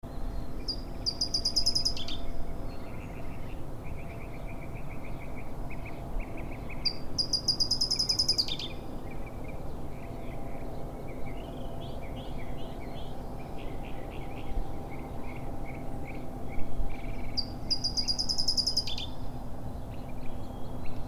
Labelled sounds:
California Towhee (Melozone crissalis)
- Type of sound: song
- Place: Wild Wings Park, Cache Creek, Yolo County, California, United States
- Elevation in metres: 30
- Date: 2015-04-11 09:00